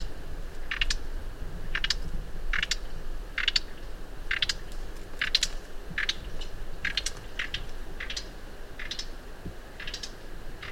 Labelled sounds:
Grey-breasted Wood Wren (Henicorhina leucophrys)
- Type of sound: call
- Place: Mexico, Oaxaca, Road 175 Km 90- 80
- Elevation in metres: 2600
- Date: 2017-01-17 14:00